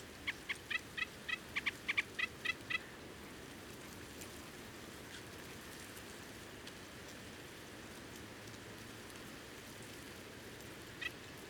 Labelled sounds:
Eurasian Reed Warbler (Acrocephalus scirpaceus)
- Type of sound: song